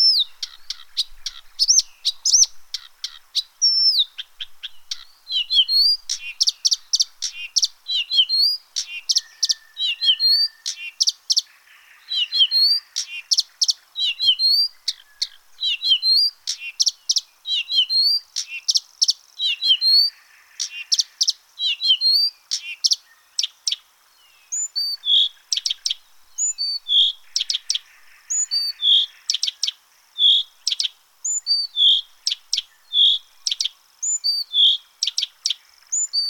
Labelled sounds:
Blyth's Reed Warbler (Acrocephalus dumetorum)